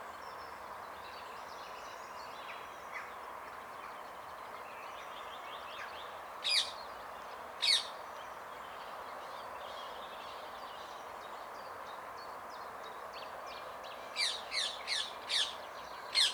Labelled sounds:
Rose-ringed Parakeet (Psittacula krameri)